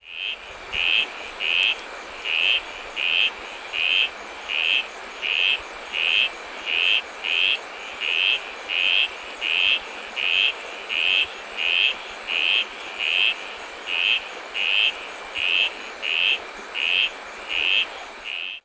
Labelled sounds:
Common Mistfrog (Ranoidea rheocola)
- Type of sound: advertisement call
- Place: Miallo, Douglas Shire, Queensland, Australia
- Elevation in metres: 30
- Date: 2014-12-26 20:43